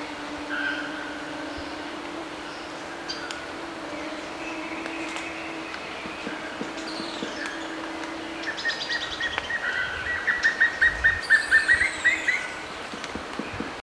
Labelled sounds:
Wing-barred Piprites (Piprites chloris)
- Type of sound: song